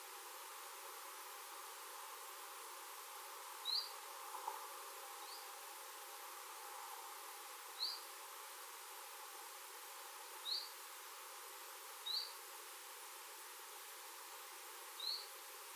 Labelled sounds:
Common Chiffchaff (Phylloscopus collybita)
- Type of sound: call